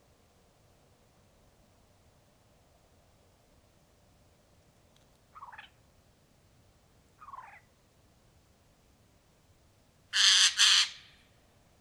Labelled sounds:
Eurasian Jay (Garrulus glandarius)
- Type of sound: call